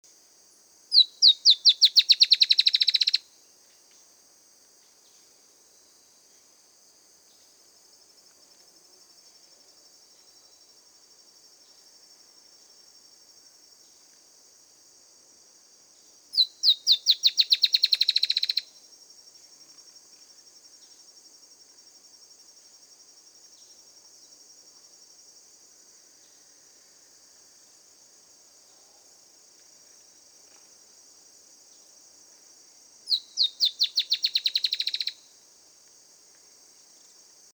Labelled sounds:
Dusky-tailed Antbird (Drymophila malura)
- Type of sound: song
- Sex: male
- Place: Intervales State Park. Carmo road, Brazil
- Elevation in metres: 800
- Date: 2003-02-12 09:25
- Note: Submontane forest